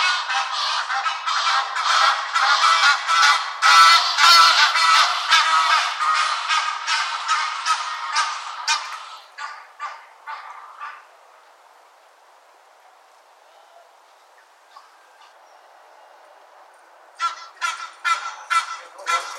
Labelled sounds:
Egyptian Goose (Alopochen aegyptiaca)